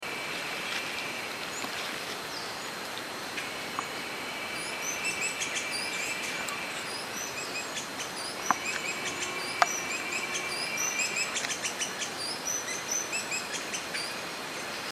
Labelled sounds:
Dusky-throated Hermit (Phaethornis squalidus)
- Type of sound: song
- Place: Viçosa, Minas Gerais, Brazil
- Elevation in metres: 800
- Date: 2012-09-22 16:30